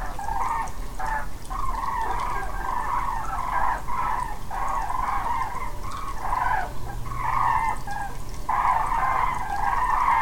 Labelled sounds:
Common Crane (Grus grus)